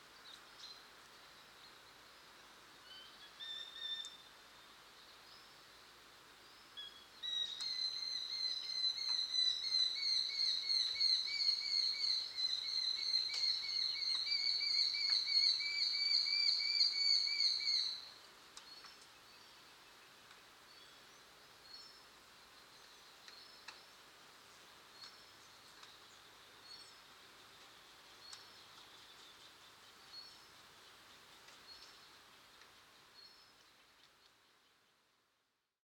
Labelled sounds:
Eurasian Hobby (Falco subbuteo)
- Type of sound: call